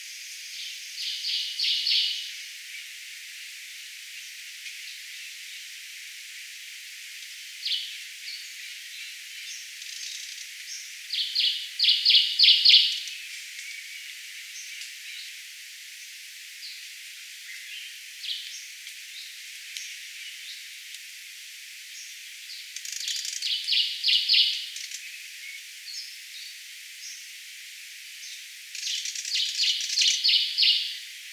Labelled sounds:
Evergreen Forest Warbler (Bradypterus lopezi)
- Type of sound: song
- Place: Uzunguni camp, Mafwemiro forest southern end, Mpwapwa, Dodoma Region, Tanzania
- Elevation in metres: 1913
- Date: 2019-06-20 06:38